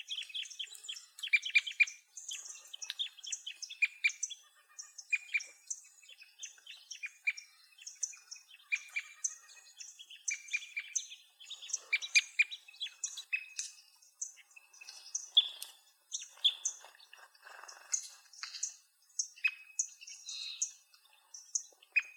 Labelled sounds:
Red Crossbill (Loxia curvirostra)